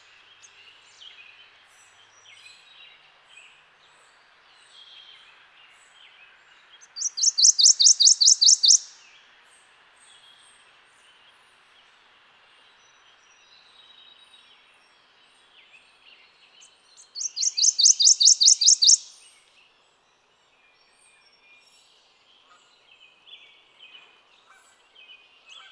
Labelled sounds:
Prothonotary Warbler (Protonotaria citrea)